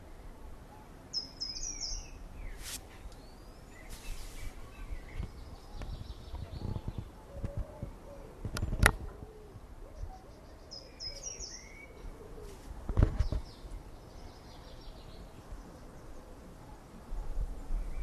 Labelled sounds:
Short-toed Treecreeper (Certhia brachydactyla)
- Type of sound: song
- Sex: male
- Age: adult
- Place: Altofonte (near Piano Maglio-blandino), Provincia di Palermo, Sicilia, Italy
- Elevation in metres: 360
- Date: 2021-04-25 16:00